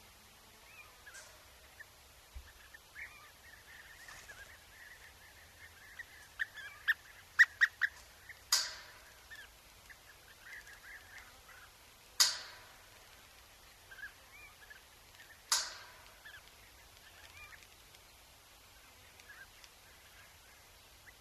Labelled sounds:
European Bee-eater (Merops apiaster)